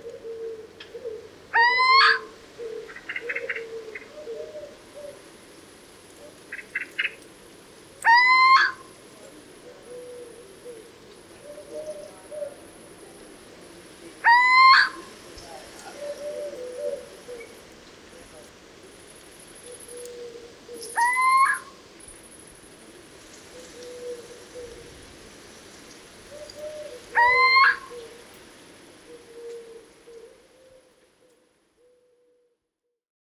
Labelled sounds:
Little Owl (Athene noctua)
- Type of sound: song